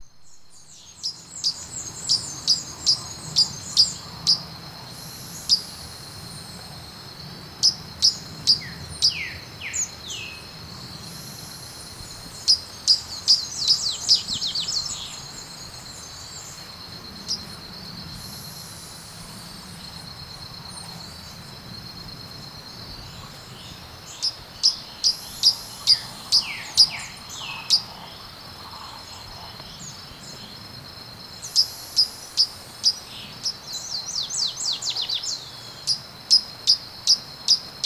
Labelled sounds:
Brown Violetear (Colibri delphinae)
- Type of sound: song
- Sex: male
- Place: Bosque La Meseta, Vereda San José de Suaita, Suaita, Santander, Colombia
- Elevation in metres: 1800
- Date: 2014-07-03 08:00
- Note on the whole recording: Reference: 1842